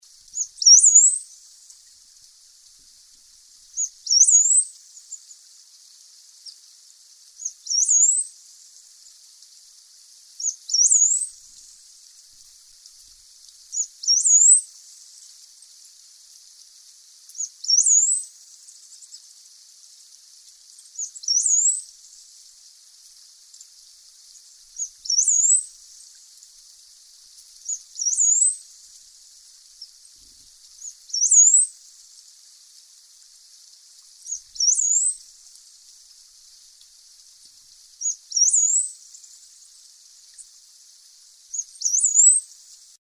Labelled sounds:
Rufous-backed Inca Finch (Incaspiza personata)
- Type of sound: song
- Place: Huaylas, Ancash Region, Peru
- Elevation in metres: 2800
- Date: 2011-01-12